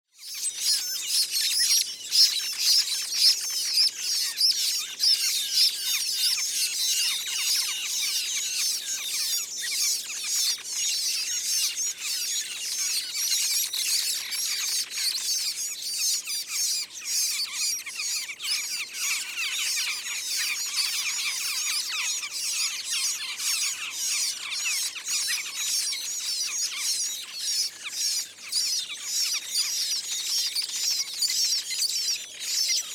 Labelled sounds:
Metallic Starling (Aplonis metallica)
- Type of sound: call
- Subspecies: metallica
- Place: Bramston Beach, Cairns Regional, Queensland, Australia
- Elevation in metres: 0
- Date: 2020-01-21 16:30
- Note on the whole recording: Calls from a colony at nesting tree